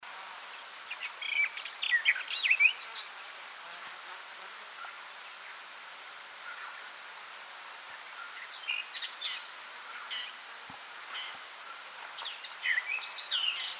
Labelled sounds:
Barred Warbler (Curruca nisoria)
- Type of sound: song
- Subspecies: merzbacheri
- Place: Baga Bogt, Baruunbayan-Ulaan, Övörkhangai, Mongolia
- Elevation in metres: 2200
- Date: 2018-06-13 08:40